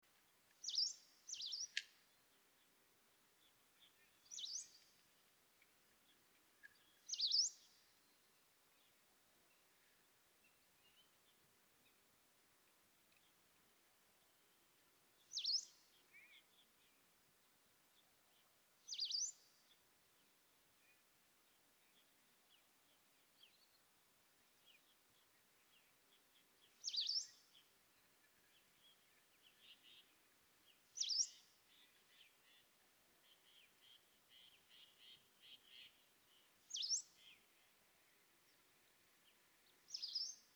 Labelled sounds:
White Wagtail (Motacilla alba)
- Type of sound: call
- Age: adult
- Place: Cape Nanhui, China
- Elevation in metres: 0
- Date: 2023-09-10 6:04